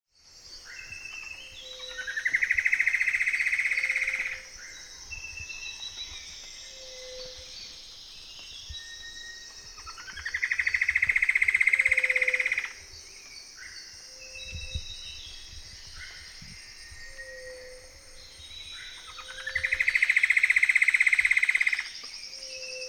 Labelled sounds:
Plumbeous Antbird (Myrmelastes hyperythrus)
- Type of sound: song
- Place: Sani Lodge, Sucumbíos Province, Ecuador
- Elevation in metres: 240
- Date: 2018-04-04 06:10